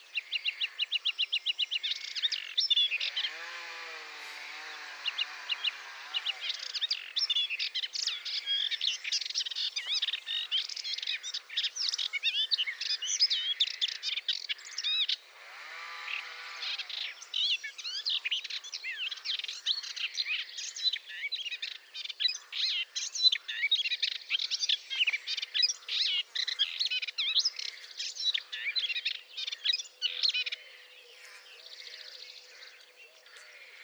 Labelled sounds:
Melodious Warbler (Hippolais polyglotta)
- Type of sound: song